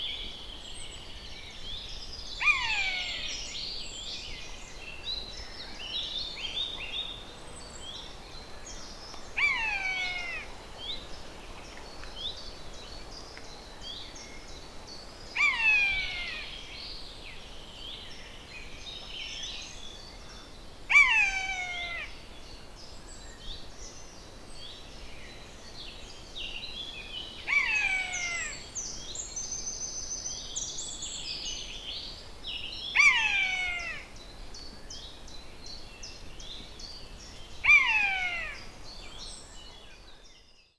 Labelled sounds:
Common Buzzard (Buteo buteo)
- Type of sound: flight call
- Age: adult
- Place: Arrondissement de Poitiers (near Vouillé), Vienne, Nouvelle-Aquitaine, France
- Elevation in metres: 150
- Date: 2023-06-16 13:00